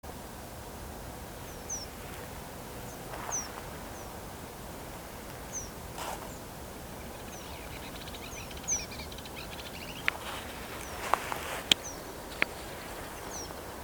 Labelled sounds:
White-crowned Penduline Tit (Remiz coronatus)
- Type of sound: call
- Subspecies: coronatus
- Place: Shieli District, Kyzylorda Province, Kazakhstan
- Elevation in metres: 140
- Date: 2014-05-02 08:00